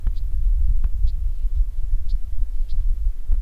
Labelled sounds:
White-backed Swallow (Cheramoeca leucosterna)
- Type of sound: flight call
- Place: Sir Samuel, Shire of Leonora, Western Australia, Australia
- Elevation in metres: 480
- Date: 2017-06-23 11:59
- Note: Low pass filter applied in Audacity to reduce wind noise. Recorded with an Olympus LS-10. Open stony plain with patches of mulga woodland and low shrubs Two birds were observed flying in this area over two day. They were thought to be investigating fresh sandy embankments created by drilling operations, presumably looking for a nest site. Assume a male and a female